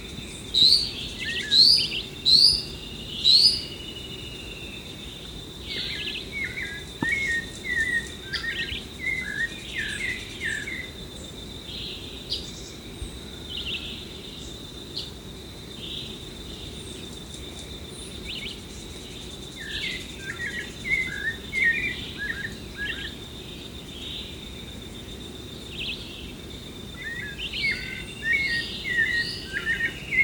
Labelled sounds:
White-necked Thrush (Turdus albicollis)
- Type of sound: song